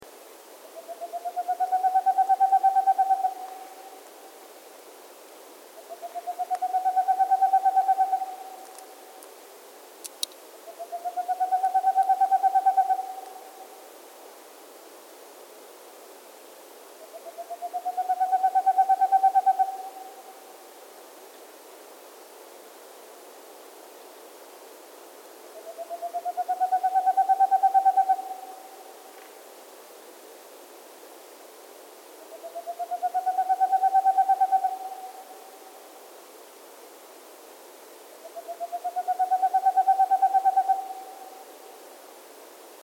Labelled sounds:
Boreal Owl (Aegolius funereus)
- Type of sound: song
- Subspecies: richardsoni
- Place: Cameron Pass, Larimer County, Colorado, United States
- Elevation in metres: 3400
- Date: 2007-04-27 23:30
- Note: In response to playback of primary song